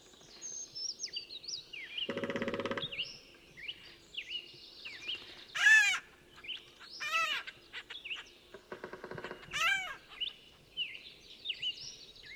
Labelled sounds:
Acorn Woodpecker (Melanerpes formicivorus)
- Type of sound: call, drumming
- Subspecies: formicivorus
- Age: adult
- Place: Pinery Canyon, Chiricahua Mountains, Cochise County, Arizona, United States
- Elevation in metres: 2100
- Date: 2022-06-08 05:11
- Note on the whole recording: at least four different individuals drumming (over 20) from dead minor side-limbs of 30 pines, tops of small dead 10-15 m pines in a partially burned area; all seemingly in the same clan of five; much hoarse calling (e.g., after 0:48 for a while), plus interaction calling with wings spread when certain birds got together (e.g., 4:29), very active, changing trees frequently; interval shortened at 5:18; interval shortened at 9:21, four birds often flying either in tandem or in chasing flight, but overall it seemed amicable; these birds certainly know each other well